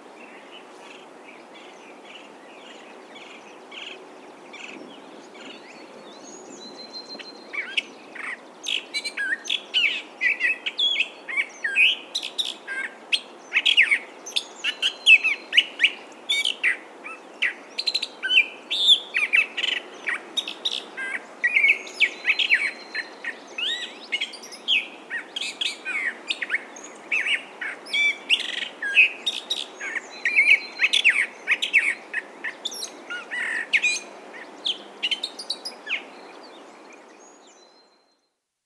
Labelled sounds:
Long-billed Thrasher (Toxostoma longirostre)
- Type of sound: song